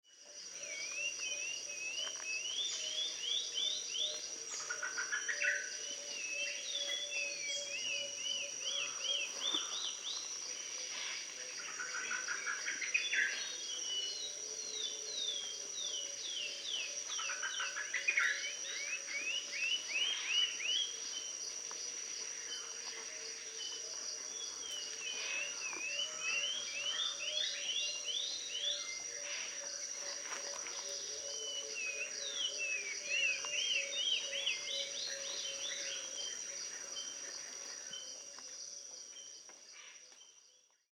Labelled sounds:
Western Bluebill (Spermophaga haematina)
- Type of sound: song
- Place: Kakum NP, Ghana
- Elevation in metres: 140
- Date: 2017-11-06 07:06